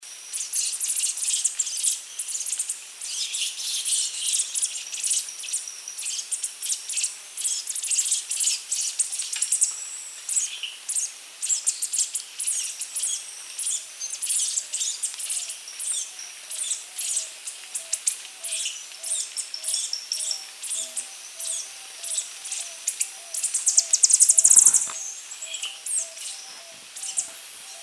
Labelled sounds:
Rufous-throated Tanager (Ixothraupis rufigula)
- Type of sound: call
- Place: Cristal, Esmeraldas, Ecuador
- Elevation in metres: 1720
- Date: 2007-05-04 10:42